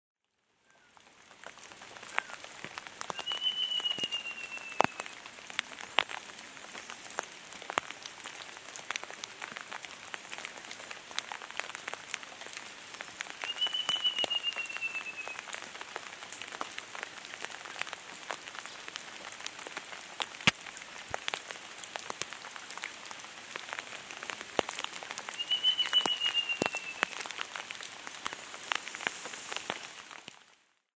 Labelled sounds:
Slaty-crowned Antpitta (Grallaricula nana)
- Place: Filo del Hambre, Trampolín de las Aves. Mocoa, Putumayo, Colombia
- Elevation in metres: 2200
- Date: 2021-12-17 09:30